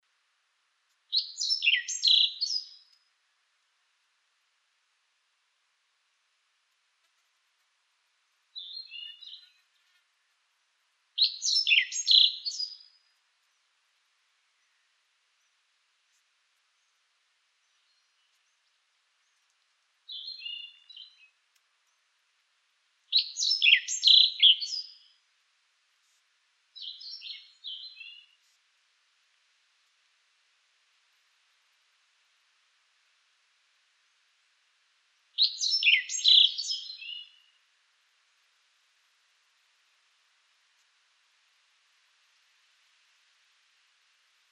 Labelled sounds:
Orange-billed Nightingale-Thrush (Catharus aurantiirostris)
- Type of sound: song
- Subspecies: clarus
- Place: Arroyo Hondo, Km 260 on Carretera 16 west of Yécora, Sonora, Mexico
- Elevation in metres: 1600
- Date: 2013-08-16 14:27
- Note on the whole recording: Individual No 2, 2nd recording of it